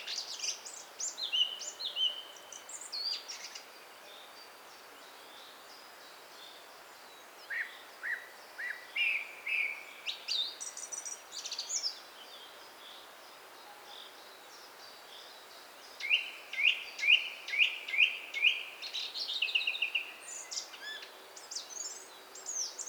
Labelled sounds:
Song Thrush (Turdus philomelos)
- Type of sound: song